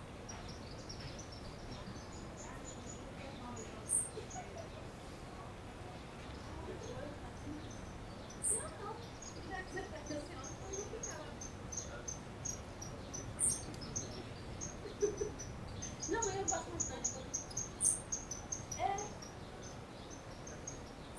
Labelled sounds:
Sick's Swift (Chaetura meridionalis)